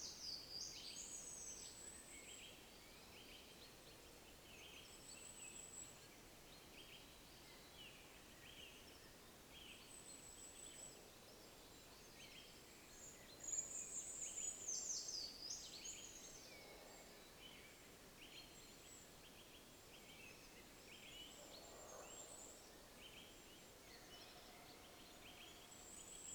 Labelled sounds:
Eurasian Treecreeper (Certhia familiaris)
- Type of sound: song